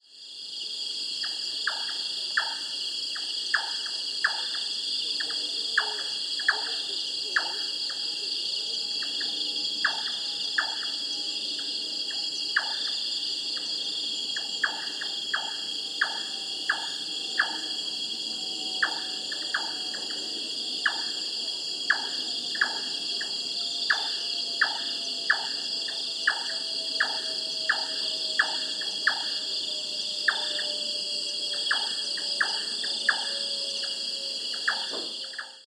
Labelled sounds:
Large-tailed Nightjar (Caprimulgus macrurus)
- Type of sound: song
- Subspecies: bimaculatus
- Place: Long Giao, Cẩm Mỹ District, Dong Nai, Vietnam
- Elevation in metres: 260
- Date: 2024-01-05 19:00